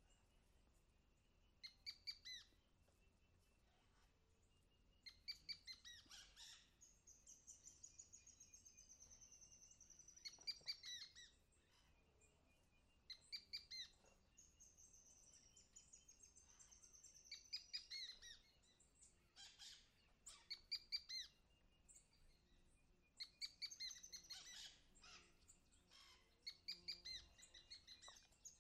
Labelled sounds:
Rusty-headed Spinetail (Synallaxis fuscorufa)
- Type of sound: song